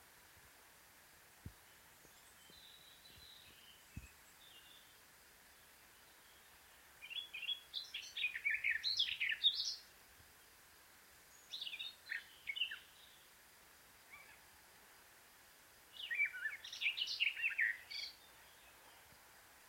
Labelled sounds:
Garden Warbler (Sylvia borin)
- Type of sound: song